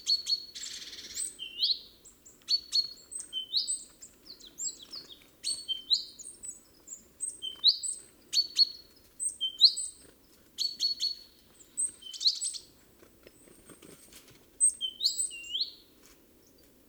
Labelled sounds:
Great Tit (Parus major)
- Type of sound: lekking/play